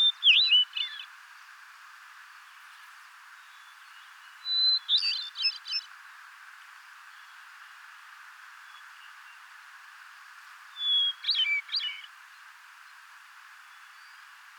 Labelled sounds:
Hermit Thrush (Catharus guttatus)
- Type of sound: song